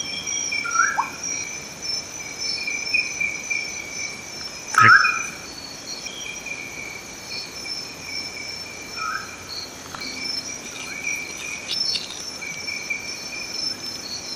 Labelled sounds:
Short-tailed Nighthawk (Lurocalis semitorquatus)
- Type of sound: flight call, song
- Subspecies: nattererii
- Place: Reserva Natural da Vale - Linhares, Espirito Santo, Brazil
- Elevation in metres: 70
- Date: 2019-10-19 4:31